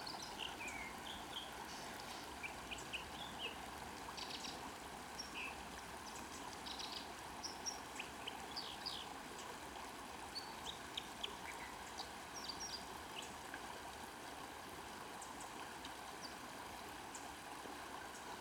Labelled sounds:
American Dipper (Cinclus mexicanus)
- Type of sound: song